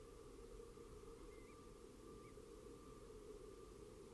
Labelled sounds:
Common Ringed Plover (Charadrius hiaticula)
- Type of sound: nocturnal flight call
- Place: Ireland, Bunmahon, County Waterford
- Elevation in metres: 10
- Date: 2020-06-02 23:15